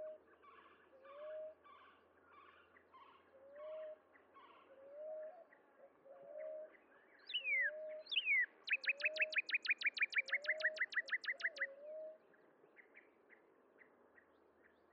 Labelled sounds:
Common Ground Dove (Columbina passerina)
- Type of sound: song